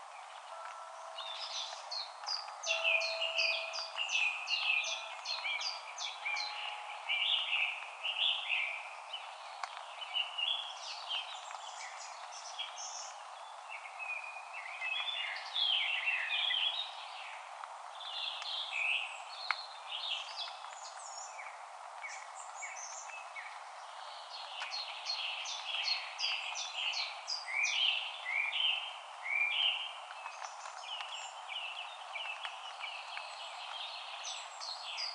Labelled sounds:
Song Thrush (Turdus philomelos)
- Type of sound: song